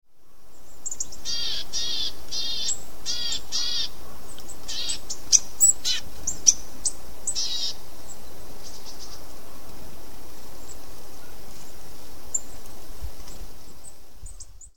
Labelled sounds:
Willow Tit (Poecile montanus)
- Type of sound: alarm call
- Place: Ruotila, Kouvola, Kymenlaakso, Finland
- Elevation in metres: 40
- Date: 2014-12-07 09:36